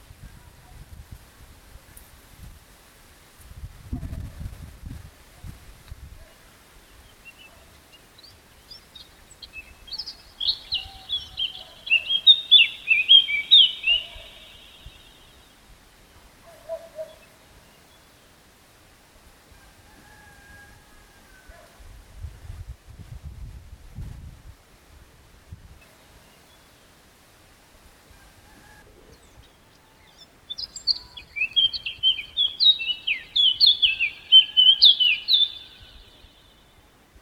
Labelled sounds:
Eurasian Blackcap (Sylvia atricapilla)
- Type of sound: song